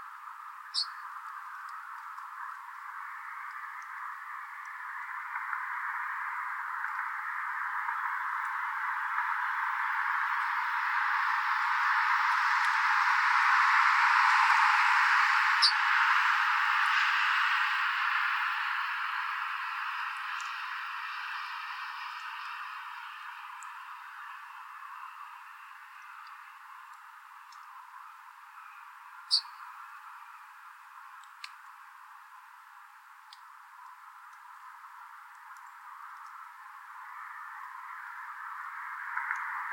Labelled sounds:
Yellowhammer (Emberiza citrinella)